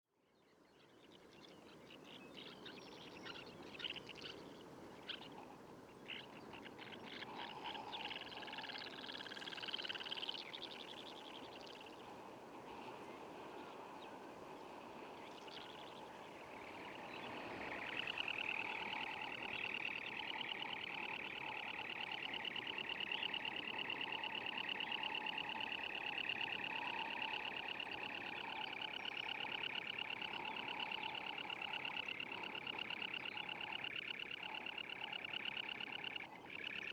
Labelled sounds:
Semipalmated Sandpiper (Calidris pusilla)
- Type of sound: song
- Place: Barrow, North Slope Borough, Alaska, United States
- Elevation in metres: 0
- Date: 2017-06-14 08:53